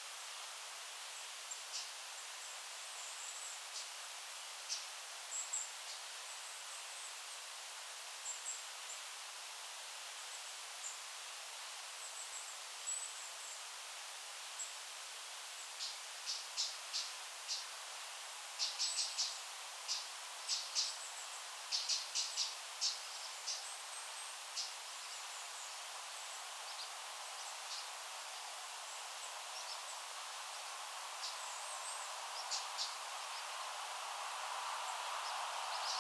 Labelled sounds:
Goldcrest (Regulus regulus)